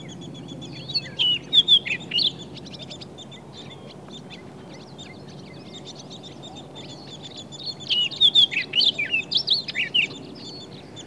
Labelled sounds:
Orchard Oriole (Icterus spurius)
- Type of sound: song
- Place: Isaac Budd Rd., Southampton, NJ, United States
- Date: 1993-05-10